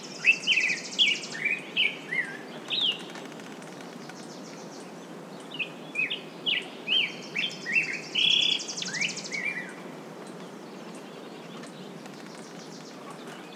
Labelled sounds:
Black-headed Grosbeak (Pheucticus melanocephalus)
- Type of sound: song